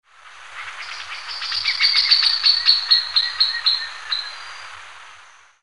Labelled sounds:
Plain-winged Woodcreeper (Dendrocincla turdina)
- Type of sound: song
- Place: PN Iguazu, Misiones, Argentina
- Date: 1997-04-08